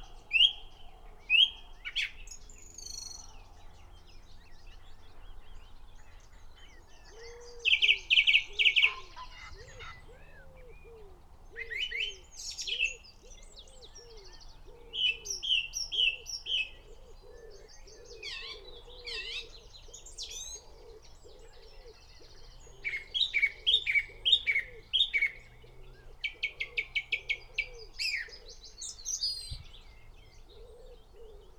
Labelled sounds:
Song Thrush (Turdus philomelos)
- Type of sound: song